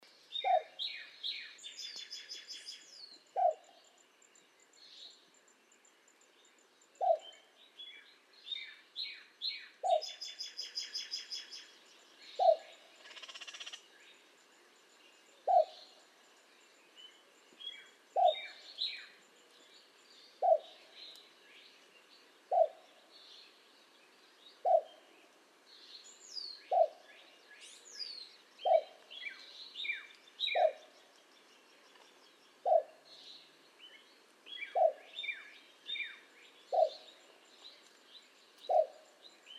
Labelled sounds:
Russet-crowned Motmot (Momotus mexicanus)
- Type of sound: call
- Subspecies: vanrossemi
- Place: Arroyo Uvalama, Álamos, Sonora, Mexico
- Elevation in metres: 400
- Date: 2018-07-19 05:17
- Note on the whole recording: not seen, evidently moved farther off after 2:40; individual no 1 recorded on this date, 1st recording (2nd is XC446497, a variation on this typical call)